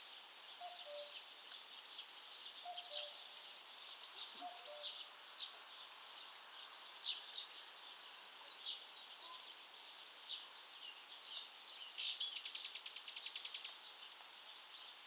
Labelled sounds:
Eurasian Tree Sparrow (Passer montanus)